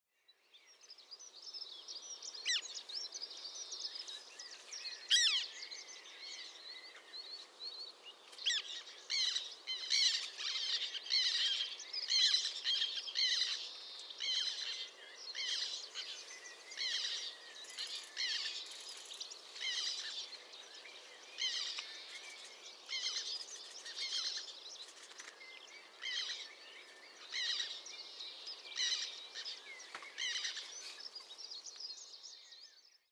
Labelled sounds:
Black Tern (Chlidonias niger)
- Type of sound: call, flight call
- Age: adult
- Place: Lexmond, Vijfheerenlanden, Utrecht, Netherlands
- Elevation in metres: 0
- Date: 2021-06-01 06:40
- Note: Recorded in a breeding colony which included a pair of White-winged Tern. At some moments the white-wingeds are audible as well